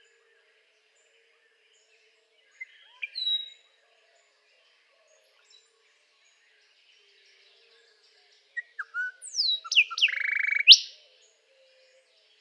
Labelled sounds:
Sinaloa Wren (Thryophilus sinaloa)
- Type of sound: song